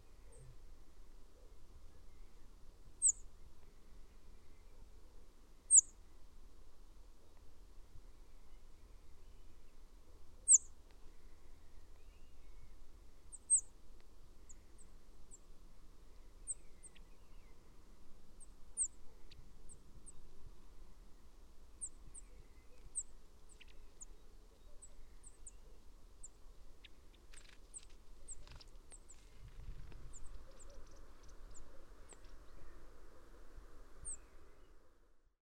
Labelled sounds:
Rock Bunting (Emberiza cia)